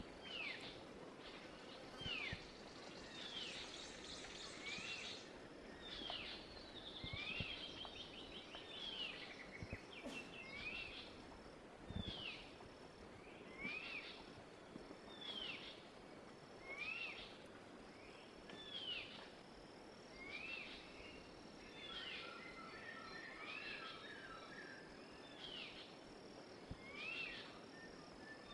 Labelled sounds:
Black-bellied Cuckooshrike (Edolisoma montanum)
- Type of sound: call
- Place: Pigites trail near Kumul Lodge, Enga province, Papua New Guinea
- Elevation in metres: 2800
- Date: 2014-09-19 09:00
- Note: amplified 10 db